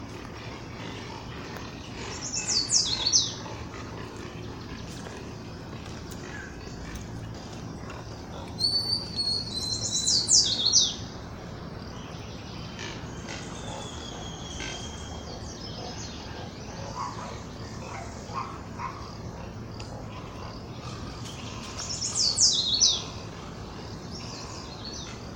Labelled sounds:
American Yellow Warbler (Setophaga aestiva)
- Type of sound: song
- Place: Costa del Este, near Panama City, Panama
- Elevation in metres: 0
- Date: 2020-05-19 07:20